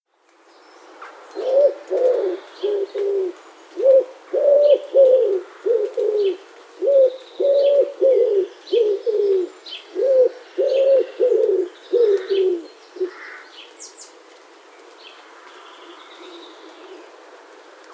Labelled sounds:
Common Wood Pigeon (Columba palumbus)
- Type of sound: song
- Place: Heide-Ruesdorf, Dithmarschen, Schleswig-Holstein, Germany
- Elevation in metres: 7
- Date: 2012-06-24